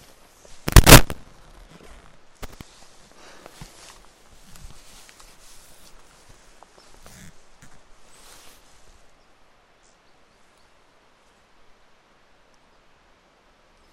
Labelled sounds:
Barred Fruiteater (Pipreola arcuata)
- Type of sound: song